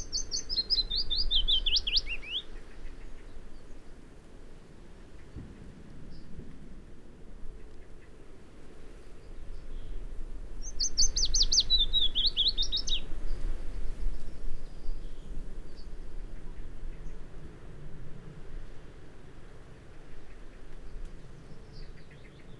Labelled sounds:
Willow Warbler (Phylloscopus trochilus)
- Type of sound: song